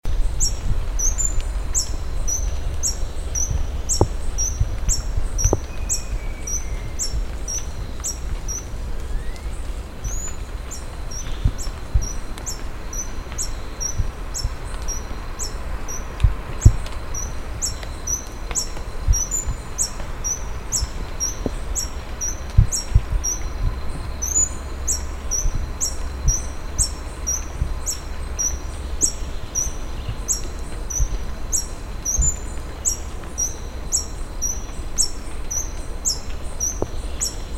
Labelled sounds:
Scale-throated Hermit (Phaethornis eurynome)
- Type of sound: song
- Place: Parque Anhanguera, São Paulo - SP, Brazil
- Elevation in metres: 800
- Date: 2010-10-28 11:00